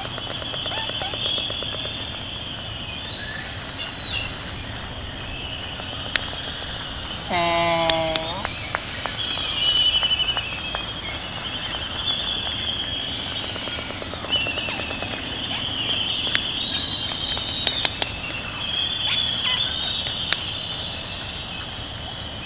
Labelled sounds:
Laysan Albatross (Phoebastria immutabilis)